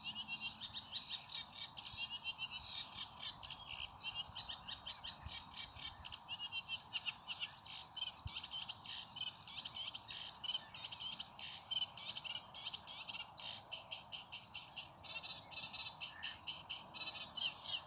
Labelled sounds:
Eurasian Reed Warbler (Acrocephalus scirpaceus)
- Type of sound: song